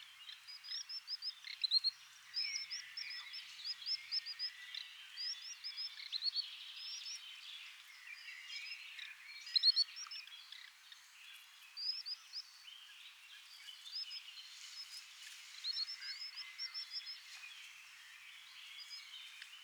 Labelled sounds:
Common Sandpiper (Actitis hypoleucos)